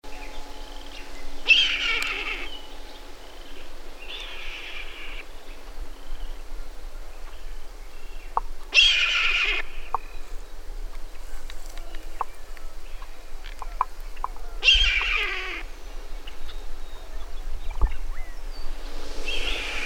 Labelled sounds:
Red-tailed Hawk (Buteo jamaicensis)
- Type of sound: call
- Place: 3 km south of Fishing Lake, SK, Canada
- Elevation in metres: 3
- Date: 2013-06-04 19:52
- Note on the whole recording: near nest Recorded on a Marantz PMD661 recorder using a Sennheiser ME66 microphone